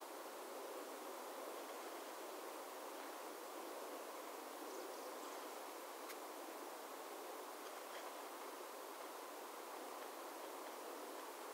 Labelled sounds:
Eurasian Jay (Garrulus glandarius)
- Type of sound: call
- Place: Stadtwald Augsburg, WEST OF LANGES GERÄUMT, Germany
- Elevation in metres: 500
- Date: 2015-08-01 16:30
- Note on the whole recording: in mixed forest -- sound was trapped. -- perhaps near a nest ....call strong to hear from: 02:07 to end -- -same birds as XC270121 - XC270118 - XC269952 - XC270116 and XC270120